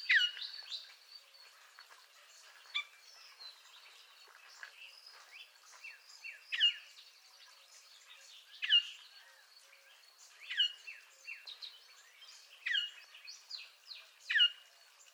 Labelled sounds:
Bullock's Oriole (Icterus bullockii)
- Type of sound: call